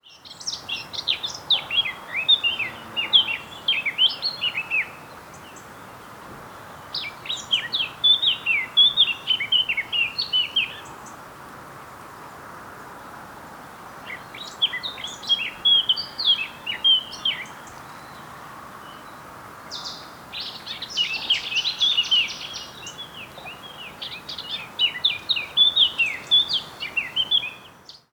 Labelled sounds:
Eurasian Blackcap (Sylvia atricapilla)
- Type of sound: song
- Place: Ribeira da Assêca - Ponte São Domingos, Tavira, Faro, Portugal
- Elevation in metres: 10
- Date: 2022-02-26 11:46